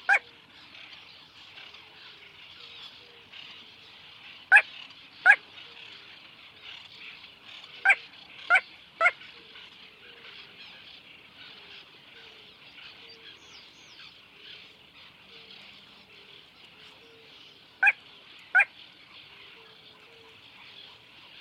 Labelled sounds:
Little Crake (Zapornia parva)
- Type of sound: call